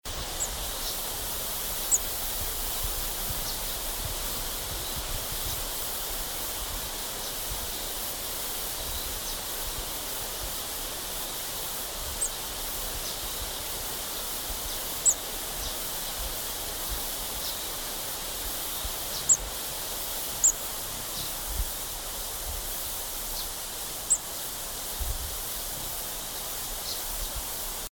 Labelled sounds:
Mountain Velvetbreast (Lafresnaya lafresnayi)
- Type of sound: call
- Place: Reserva Iguaque (SFF), Villa de Leyva, Boyaca, Colombia
- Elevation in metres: 2850
- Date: 2002-06-26 09:51